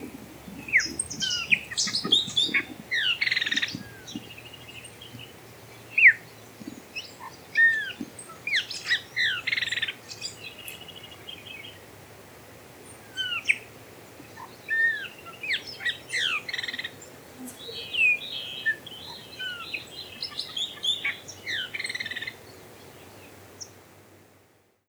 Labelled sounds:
Chopi Blackbird (Gnorimopsar chopi)
- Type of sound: song
- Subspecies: chopi
- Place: Sítio Cachoeira, Carrancas, State of Minas Gerais, Brazil
- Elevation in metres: 1100
- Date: 2022-09-08 09:00